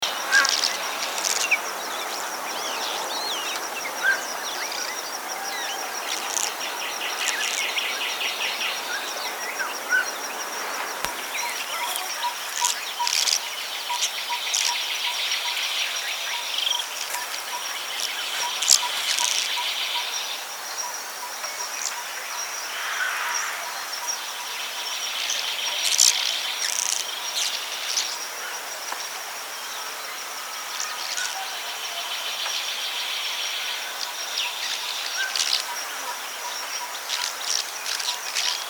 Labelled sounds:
Rock Martin (Ptyonoprogne fuligula)
- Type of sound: flight call
- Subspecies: fuligula
- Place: Road up to Zomba Plateau, Southern Region, Malawi
- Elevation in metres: 1300
- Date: 2015-12-09 08:20